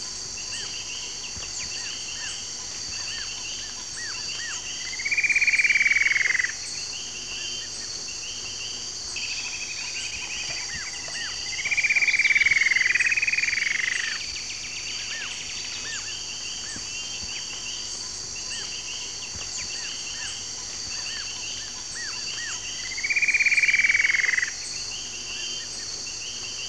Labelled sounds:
Spot-backed Antwren (Herpsilochmus dorsimaculatus)
- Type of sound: song